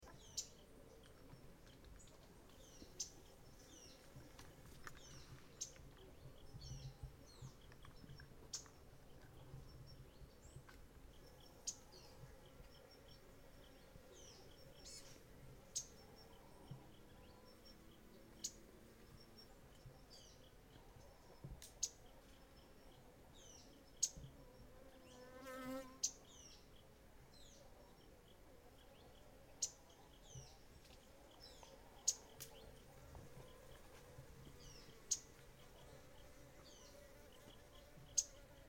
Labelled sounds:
Orange-breasted Bunting (Passerina leclancherii)
- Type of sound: call
- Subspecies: grandior
- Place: Rancho Tierra Colorada, Mexico
- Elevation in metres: 800
- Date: 2021-11-11 10:30